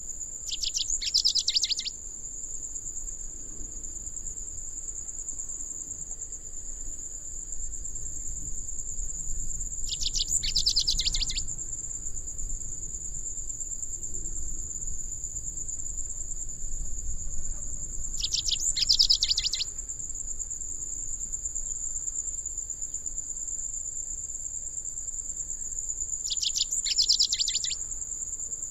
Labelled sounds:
Rufous-crowned Sparrow (Aimophila ruficeps)
- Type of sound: song
- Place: Maninallcingo. entre Ahuehuetltlan y Piaxtla, Puebla, Mexico
- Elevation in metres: 1500
- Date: 2016-07-15 18:00